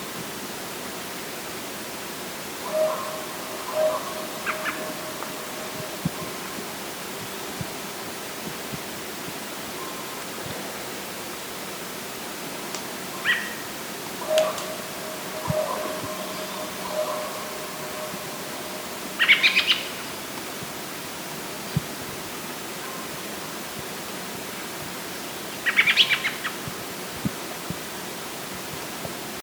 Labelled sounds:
American Robin (Turdus migratorius)
- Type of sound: call